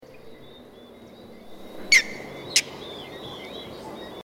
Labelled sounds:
Green Heron (Butorides virescens)
- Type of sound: call
- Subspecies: virescens
- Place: Oistins, Christ Church, Barbados
- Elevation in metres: 10
- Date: 2019-08-25 07:30